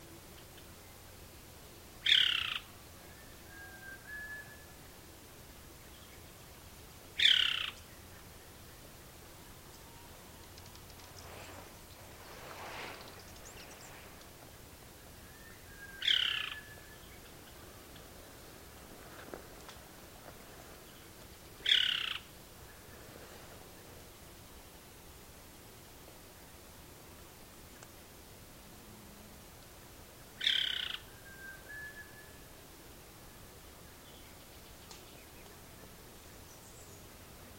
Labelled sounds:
Masked Trogon (Trogon personatus)
- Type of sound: song
- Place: Soatá, Alto Onzaga, Santander, Colombia
- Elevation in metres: 2500
- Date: 2005-10-03 6:25
- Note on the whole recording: El mismo macho que XC12512